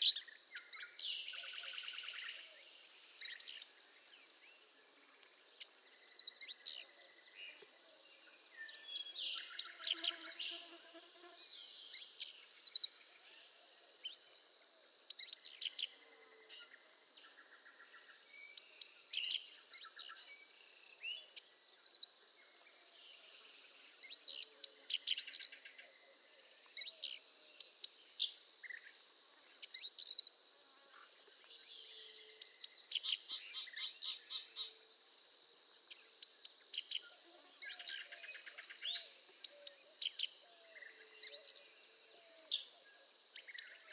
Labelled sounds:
Five-striped Sparrow (Amphispizopsis quinquestriata)
- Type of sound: song